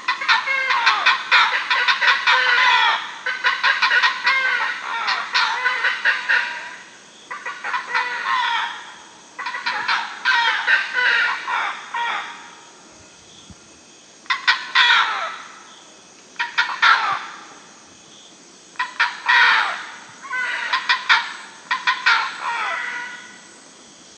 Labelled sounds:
Red-throated Caracara (Ibycter americanus)
- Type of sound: call